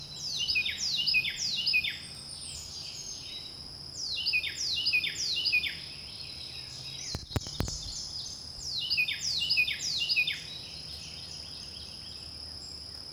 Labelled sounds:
Carolina Wren (Thryothorus ludovicianus)
- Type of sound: call, song
- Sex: female, male
- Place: 12 (near Bossier City), Bossier Parish, Louisiana, United States
- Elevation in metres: 50
- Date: 2015-05-31 08:37
- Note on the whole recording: Not long after XC323733 Different group of birds at wooded edge of lake south of boat launch. At least two others in background giving both song and calls. Sound characteristics created for bird singing in foreground